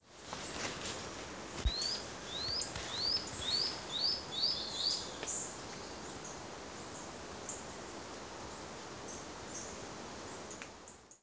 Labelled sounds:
Lanceolated Monklet (Micromonacha lanceolata)
- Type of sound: song
- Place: DMI Cuchilla del san juan, Apia risaralda, Colombia
- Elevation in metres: 1900
- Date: 2015-11-16 10:30